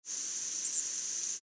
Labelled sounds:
Yellow-striped Brushfinch (Atlapetes citrinellus)
- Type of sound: call
- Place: Rio Sosa valley south of Tafi del Valle, Tucuman, Argentina
- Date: 2013-10-12 15:00